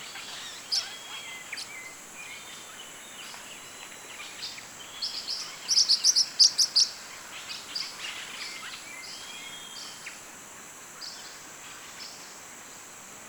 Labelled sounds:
Spectacled Parrotlet (Forpus conspicillatus)
- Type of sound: song
- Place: Finca La Envidia, Vereda Puna Puna, Tame, Arauca, Colombia
- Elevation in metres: 305
- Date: 2015-04-02 09:20
- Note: ID accurancy: 100%. Habitat: Second growth forest border near to Rio Puna Puna. Distance to mic: 70 m. Tascam DR-100MKII, Sennheiser ME66. Reference: 150402_2271B